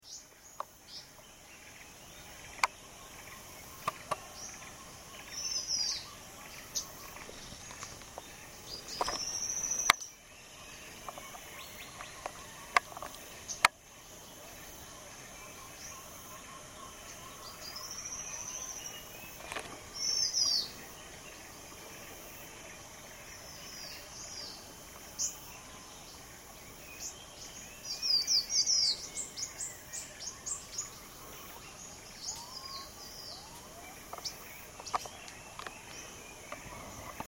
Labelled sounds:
Spectacled Flowerpecker (Dicaeum dayakorum)
- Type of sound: call, song
- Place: Seribu Riam, Murung Raya, Central Borneo, Indonesia
- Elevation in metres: 190
- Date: 2015-11-25 08:00
- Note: Recording made and provided by Nicholas S. Boyd. Both the song and calls of the "Spectacled Flowerpecker" can be heard in this recording. Calls in this recording are much clearer than in XC239907